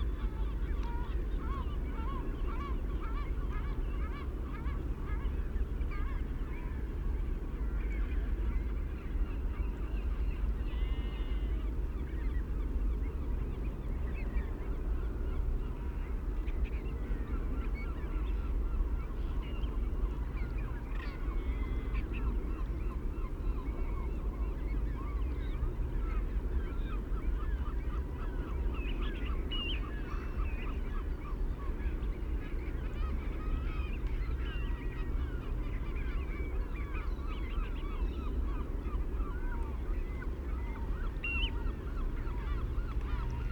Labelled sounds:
Black-headed Gull (Chroicocephalus ridibundus)